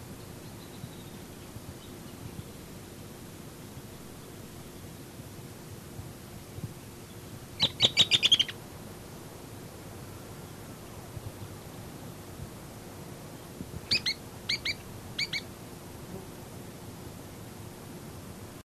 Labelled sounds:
Creamy-crested Spinetail (Cranioleuca albicapilla)